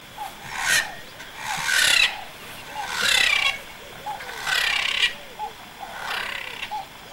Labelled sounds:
Yellow-necked Spurfowl (Pternistis leucoscepus)
- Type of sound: song
- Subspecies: leucoscepus
- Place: Ndutu, Tanzania
- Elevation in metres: 500
- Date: 2000-04-15 12:00
- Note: Video HI-8